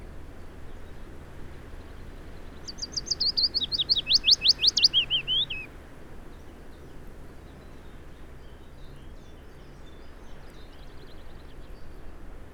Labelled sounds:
Willow Warbler (Phylloscopus trochilus)
- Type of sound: song
- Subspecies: trochilus
- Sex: male
- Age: adult
- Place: Ryedale District (near West Lutton), North Yorkshire, England, United Kingdom
- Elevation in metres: 90
- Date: 2022-05-11 07:42